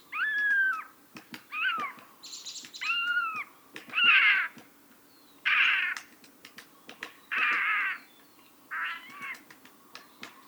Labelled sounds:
Eurasian Jay (Garrulus glandarius)